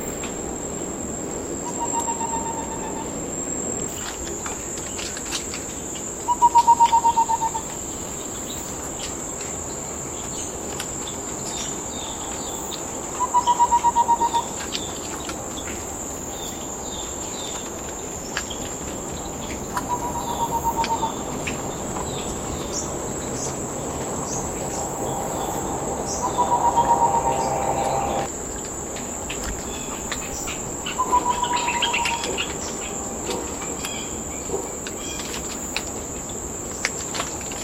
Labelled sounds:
Chestnut-winged Babbler (Cyanoderma erythropterum)
- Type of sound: song